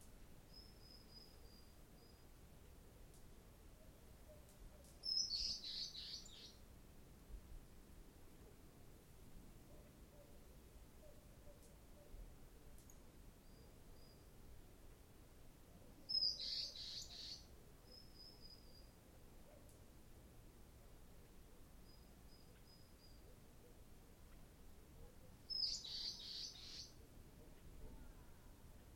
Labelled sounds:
Rufous-tailed Antbird (Drymophila genei)